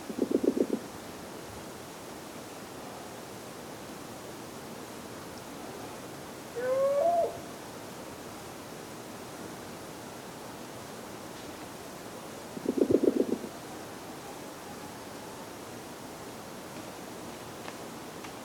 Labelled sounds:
Tawny-browed Owl (Pulsatrix koeniswaldiana)